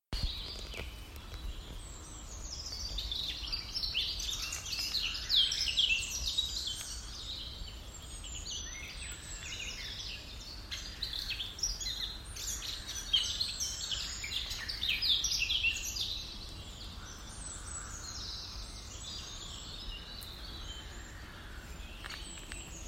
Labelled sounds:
Eurasian Blackcap (Sylvia atricapilla)
- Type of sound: song
- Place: Mittelsachsen (near Freiberg), Chemnitz, Sachsen, Germany
- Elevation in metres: 460
- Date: 2020-05-10 07:28
- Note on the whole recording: The Blackcap was singing in the dense crowns of young maple trees right next to a pond in the municipal woods of Freiberg (Saxony), surrounded by high maple, birch and oak trees. From time to time the song could be heard from a slightly different direction, although the bird was not to be seen in any of them. In comparison to other Blackcaps in this forest, this individual sounded a little sloppy